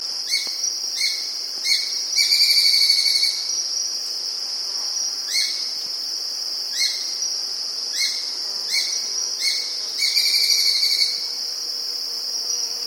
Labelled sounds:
Vinous-breasted Sparrowhawk (Accipiter rhodogaster)
- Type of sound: call
- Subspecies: sulaensis
- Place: Kokolomboi, Peleng - site 2 above village, Indonesia
- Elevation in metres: 500
- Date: 2009-03-09 09:30
- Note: Previously uploaded on Project Avocet as AV3232. Indication of location and coordinates is approximate; secondary forest just above Kokolomboi village. An adult bird calling near its nest